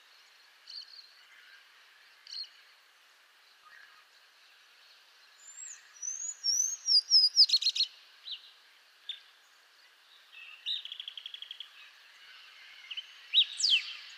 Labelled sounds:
Sayaca Tanager (Thraupis sayaca)
- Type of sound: song